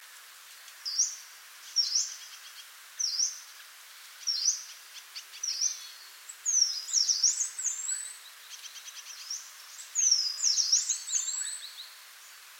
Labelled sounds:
Yellow-browed Warbler (Phylloscopus inornatus)
- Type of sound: call, song
- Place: Straumsbukta SNI, Norway
- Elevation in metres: 10
- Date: 2012-09-27 07:00
- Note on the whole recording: Longterm overnight recording with a pleasant surprise! Singing Y-BW in our garden on Zoom H4n and Telinga Pro-x on tripod